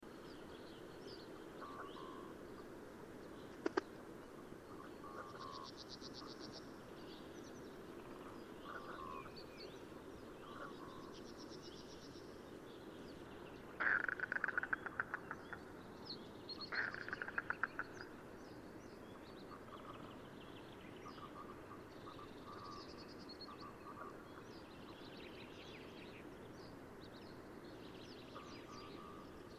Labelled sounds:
Common Merganser (Mergus merganser)
- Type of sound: song
- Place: Amperna, Brevik, Västergötland, Sweden
- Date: 2008-03-30
- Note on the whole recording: Song from male (low creaking) and female (higher creaking). Original soundlevel